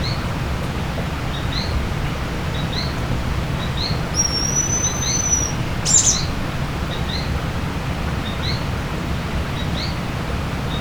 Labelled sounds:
Maroon-belted Chat-Tyrant (Ochthoeca thoracica)
- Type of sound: song
- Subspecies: thoracica
- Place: Chakone, La Paz, BO, Bolivia
- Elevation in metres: 3000
- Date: 2006-10-05 06:44
- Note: track T1187. Habitat: Chusquea, edge of Rio Keara. Weather: Cold, variable, overcast. Perch height: 5m. Distance to observer: 15m. Id-ed by: Voice+sight. Sex of main vocalizer: M?. Number vocalizing: 1